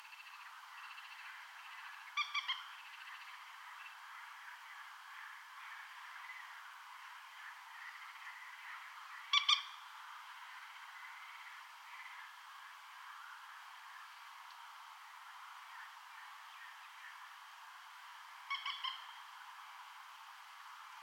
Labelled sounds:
Common Moorhen (Gallinula chloropus)
- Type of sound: nocturnal flight call
- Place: Arrondissement de Compiègne (near Candor), Oise, Hauts-de-France, France
- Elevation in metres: 70
- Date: 2022-06-24 02:00
- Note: Nocmig : enregistreur Zoom H5, micros omnidirectionnels (stéréo), high pass filter 1000 Hz Habitat : village, openfields, boisements SNR : 33 dB (ISO/ITU)